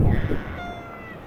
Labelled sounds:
Light-mantled Albatross (Phoebetria palpebrata)
- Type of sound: call, song
- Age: adult
- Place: Sourcil Noir, France
- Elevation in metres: 60
- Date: 2022-12-12 10:00